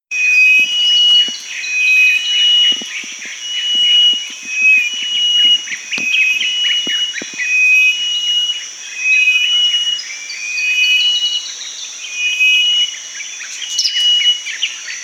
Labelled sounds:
Black-faced Rufous Warbler (Bathmocercus rufus)
- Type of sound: song
- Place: Kakamega, Kenya
- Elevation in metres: 1600
- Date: 2016-03-26 08:21